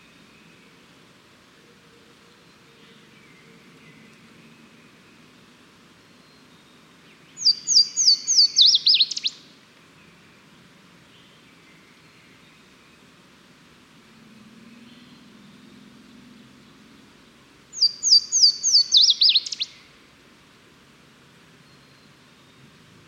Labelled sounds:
Louisiana Waterthrush (Parkesia motacilla)
- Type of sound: song